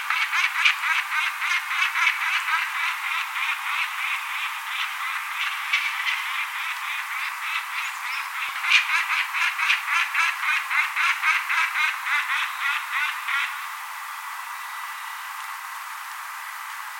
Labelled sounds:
Peregrine Falcon (Falco peregrinus)
- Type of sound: alarm call